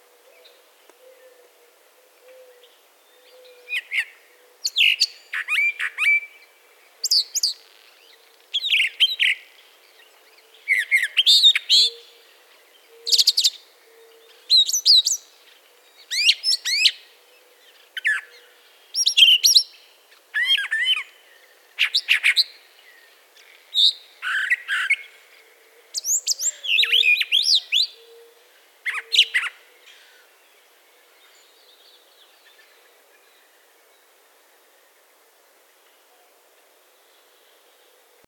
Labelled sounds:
Brown Thrasher (Toxostoma rufum)
- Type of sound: song